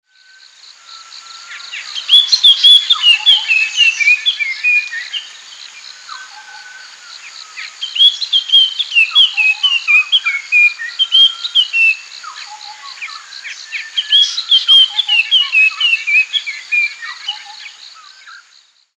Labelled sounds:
Puff-throated Babbler (Pellorneum ruficeps)
- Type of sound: song
- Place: Mudumalai, Nilgiri, Tamil Nadu, India
- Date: 1998-11-27